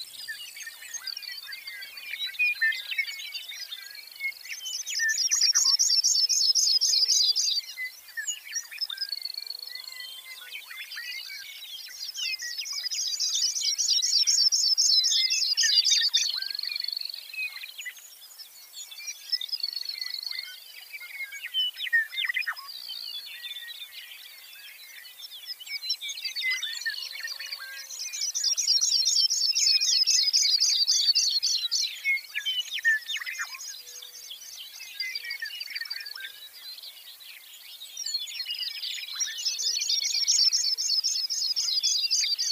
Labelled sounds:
Sprague's Pipit (Anthus spragueii)
- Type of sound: flight song